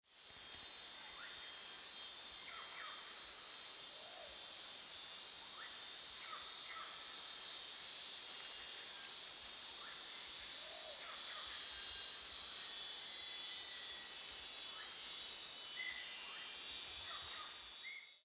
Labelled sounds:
Blue-cheeked Amazon (Amazona dufresniana)
- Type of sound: flight call
- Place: Reserve Naturelle des Nouragues, saut Parare, French Guiana
- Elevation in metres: 60
- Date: 2009-10-23